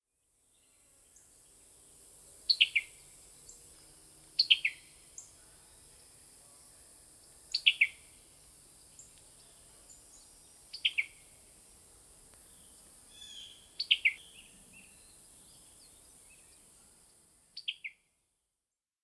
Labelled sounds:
Summer Tanager (Piranga rubra)
- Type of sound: call
- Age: adult
- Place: Skidaway Island, Chatham County, GA USA, United States
- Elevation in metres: 0
- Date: 2020-07-04 09:30
- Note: Just back of the roadside in tall scrub and deciduous trees. This classic pit-i-tuck call is given by both sexes